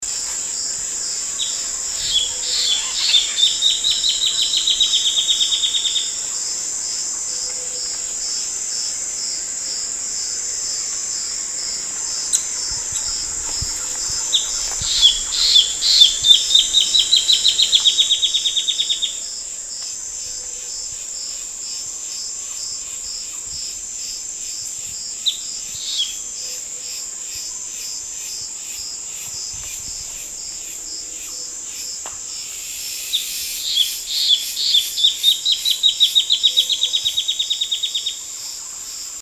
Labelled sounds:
Striated Antbird (Drymophila devillei)
- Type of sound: song
- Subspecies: devillei
- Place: Manu Wildlife Center, Peru
- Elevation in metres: 250
- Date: 2010-11-28